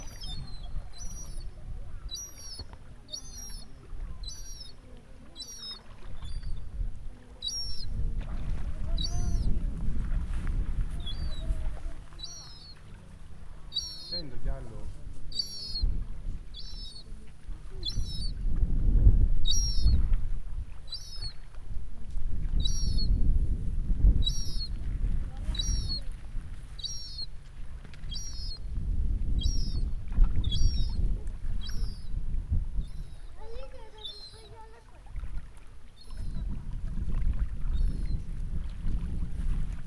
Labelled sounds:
Yellow-legged Gull (Larus michahellis)
- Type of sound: begging call
- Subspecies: michahellis
- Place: Lampedusa e Linosa, Provincia di Agrigento, Sicilia, Italy
- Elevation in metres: 10
- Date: 2018-07-18 13:45